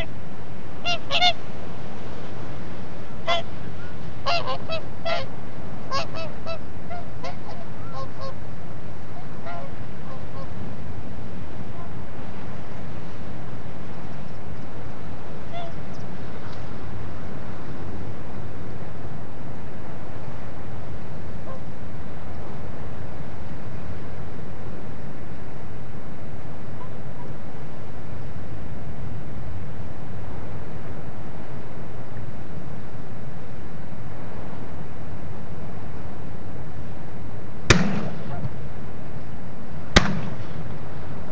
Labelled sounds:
Whooper Swan (Cygnus cygnus)
- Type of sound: flight call